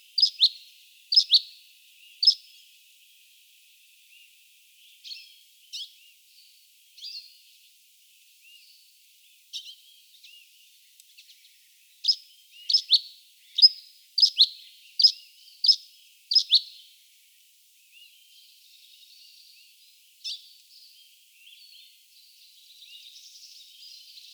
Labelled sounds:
Grey-hooded Sierra Finch (Phrygilus gayi)
- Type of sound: song